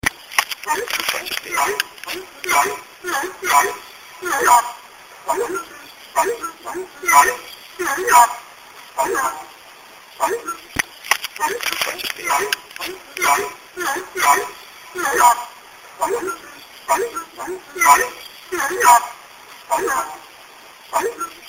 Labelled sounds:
Horned Screamer (Anhima cornuta)
- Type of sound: song
- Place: Setor Jaó - Goiânia, Goiás, Brazil
- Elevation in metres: 690
- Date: 2008-03-18 08:30
- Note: Vocalizando nas margens do Rio Meia Ponte-zona urbana - úmida